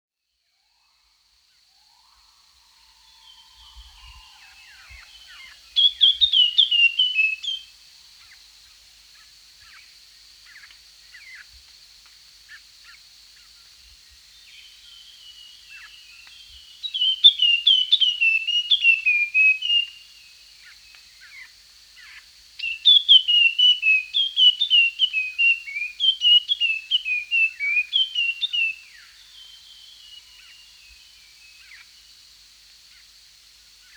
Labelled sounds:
Puff-throated Babbler (Pellorneum ruficeps)
- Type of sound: song
- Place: Khao Yai National Park, Nakhon Ratchasima, Thailand
- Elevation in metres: 500